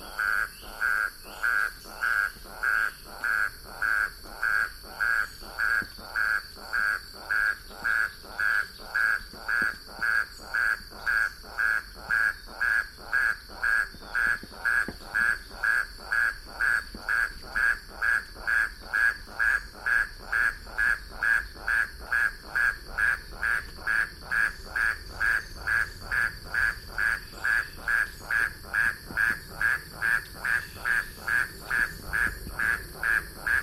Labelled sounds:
White-striped Forest Rail (Rallicula leucospila)
- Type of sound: call